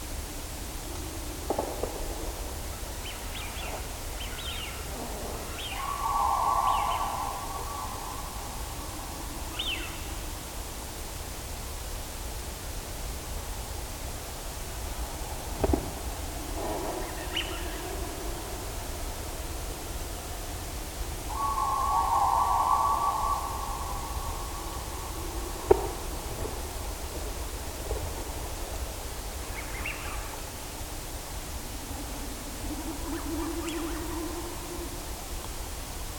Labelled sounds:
Eurasian Wigeon (Mareca penelope)
- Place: Tärnan, Uppland, Sweden
- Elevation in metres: 70
- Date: 2021-05-07 23:00
- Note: Open field surrounded by coniferous forests. Lake nearby